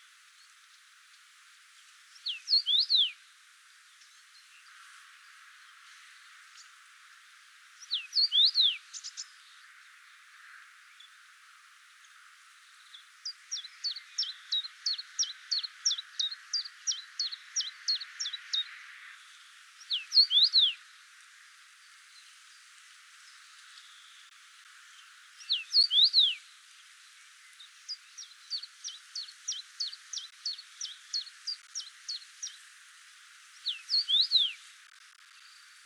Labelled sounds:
Common Rosefinch (Carpodacus erythrinus)
- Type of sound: song